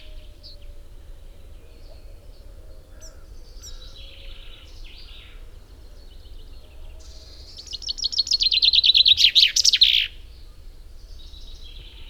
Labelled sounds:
Common Chaffinch (Fringilla coelebs)
- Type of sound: song